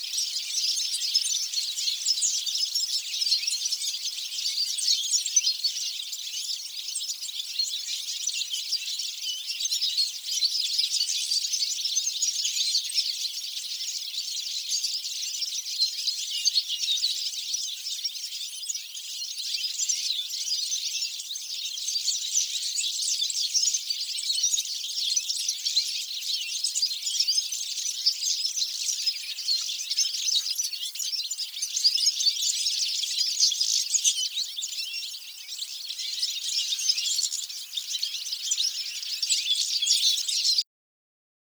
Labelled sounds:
European Goldfinch (Carduelis carduelis)